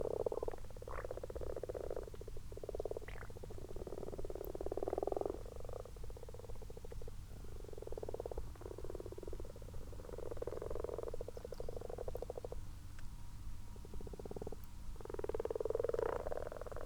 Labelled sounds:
Common Frog (Rana temporaria)
- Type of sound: advertisement call
- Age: adult
- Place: Ryedale District (near Helperthorpe), North Yorkshire, England, United Kingdom
- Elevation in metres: 80
- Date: 2022-03-21 00:32
- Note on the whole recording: Common frog and common toad calls ... from an unattended time edited extended recording ... background noise ... frogs and toads spawning in local garden pond